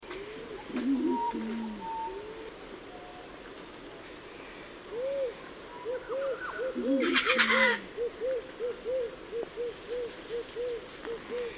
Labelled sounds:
Pinon's Imperial Pigeon (Ducula pinon)
- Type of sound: song
- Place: Batanta Island, Papua Barat, Indonesia
- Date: 2009-07-24